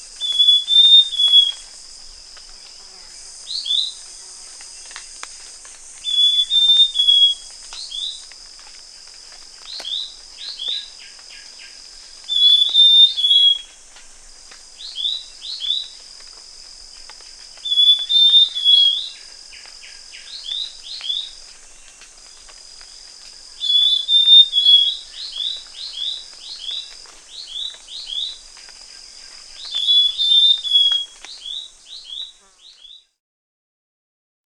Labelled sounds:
Spot-necked Babbler (Stachyris strialata)
- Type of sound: song